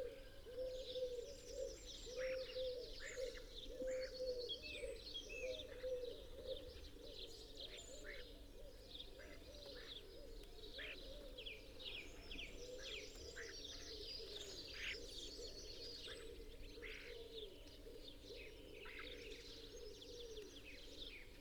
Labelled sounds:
Common Starling (Sturnus vulgaris)
- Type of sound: call